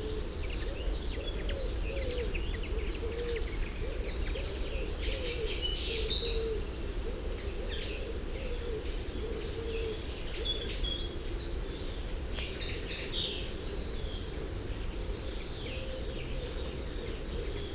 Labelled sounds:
Spotted Flycatcher (Muscicapa striata)
- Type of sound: begging call